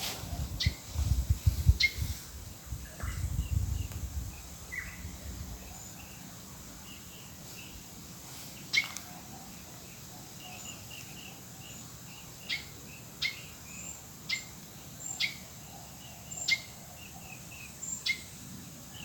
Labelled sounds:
Northern Fantail (Rhipidura rufiventris)
- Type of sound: call
- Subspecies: isura
- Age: adult
- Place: Lee Point, Darwin Municipality, Northern Territory, Australia
- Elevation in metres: 10
- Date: 2022-01-22 17:24
- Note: calls made while foraging